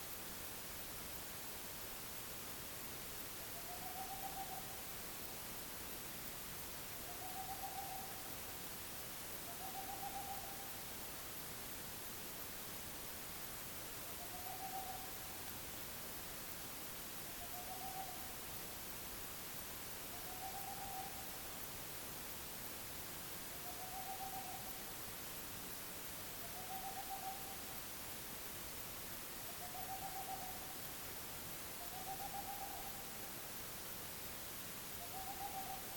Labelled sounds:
Boreal Owl (Aegolius funereus)